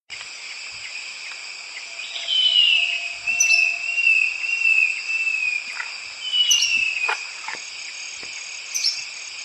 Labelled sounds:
Cinereous Mourner (Laniocera hypopyrra)
- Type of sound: call
- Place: 'piste Armontabo', piste de Saut Maripa, Saint-Georges, French Guiana
- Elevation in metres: 90
- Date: 2019-01-26 17:30
- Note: Bird singing low in terra firme foreste. Identified by Peter Boesman